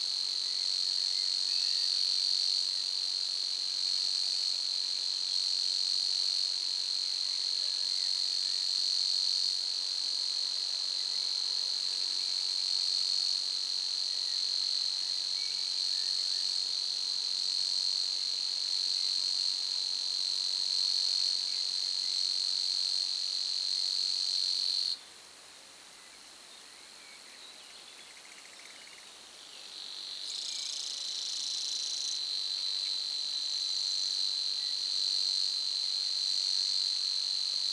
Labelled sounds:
Savi's Warbler (Locustella luscinioides)